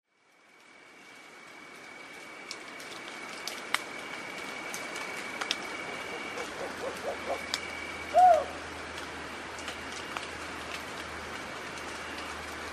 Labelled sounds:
Rufous-banded Owl (Strix albitarsis)
- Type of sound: song
- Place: Parque Nacional Podocarpus, San Francisco, Zamora Chinchipe, Ecuador
- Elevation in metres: 2200
- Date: 2011-10-04 21:30
- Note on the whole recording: Registrada dentro de un bosque montano maduro (20-30 m de altura), a esta especie puede escuchársela en este sector todas las noches, principalmente luego de las 21h00 o muy temprano en la mañana Ej. 05h00. La grabación fue realizada en una noche lluviosa